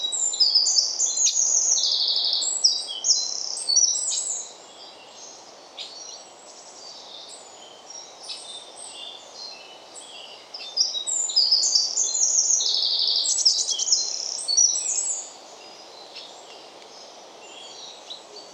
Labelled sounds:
Eurasian Wren (Troglodytes troglodytes)
- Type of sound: song
- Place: Lummelundagrottorna, Gotland, Gotlands län, Sweden
- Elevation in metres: 10
- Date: 2023-07-13 05:00